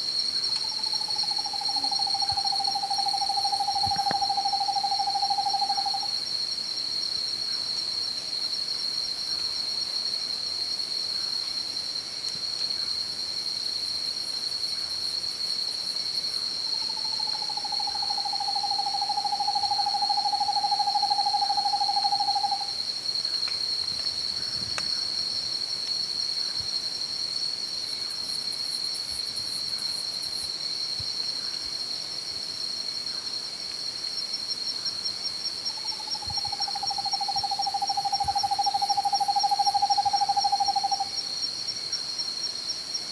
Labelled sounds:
Black-capped Screech Owl (Megascops atricapilla)
- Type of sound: song